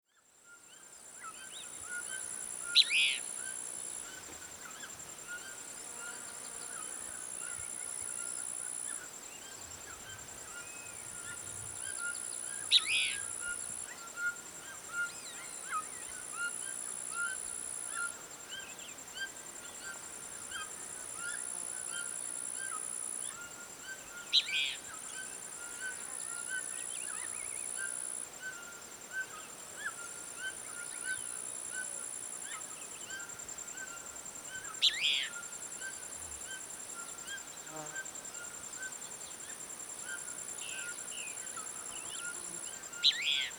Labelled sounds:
Lesser Elaenia (Elaenia chiriquensis)
- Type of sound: song
- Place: Roura, crique Nancibo, French Guiana
- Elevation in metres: 40
- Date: 2011-10-20